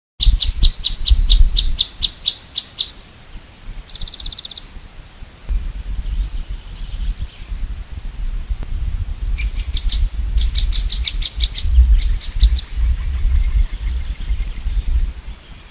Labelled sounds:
Middle Spotted Woodpecker (Dendrocoptes medius)
- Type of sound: call
- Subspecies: medius
- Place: Dabravata, Strelcha, Pazardzhik Province, Bulgaria
- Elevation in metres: 480
- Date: 2015-04-10 17:14